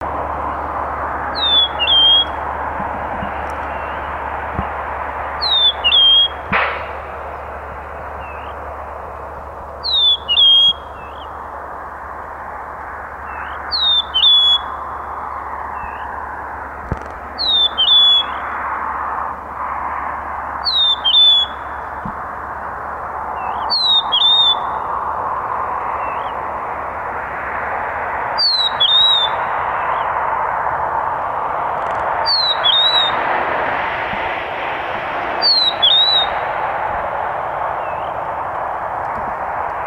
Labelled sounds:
Rufous-naped Lark (Mirafra africana)
- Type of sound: call
- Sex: male
- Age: adult
- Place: Weltevreden pa nare, De Brug, Bloemfontein, Free State, South Africa
- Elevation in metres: 1300
- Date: 2022-08-06 07:00
- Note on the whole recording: male calling from fence, give audible wing "frrt" wing movement